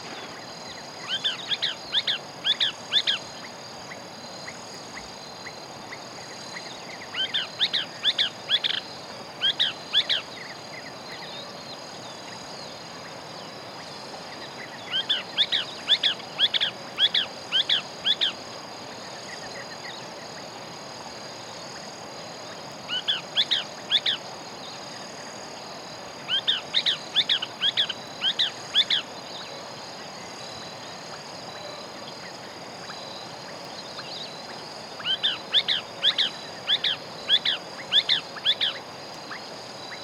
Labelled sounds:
Pale-breasted Spinetail (Synallaxis albescens)
- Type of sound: song
- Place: Gran Sabana northern side, Bolivar, Venezuela
- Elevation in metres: 1100
- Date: 2002-07-29 05:30
- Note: ID certainty 100%. (Archiv. tape 155 side A track 34 seq. B)